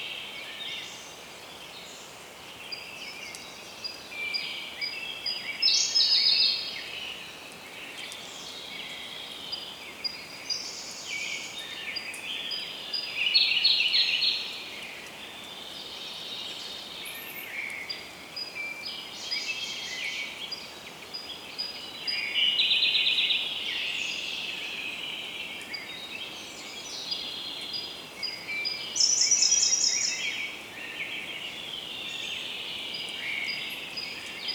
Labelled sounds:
Siberian Blue Robin (Larvivora cyane)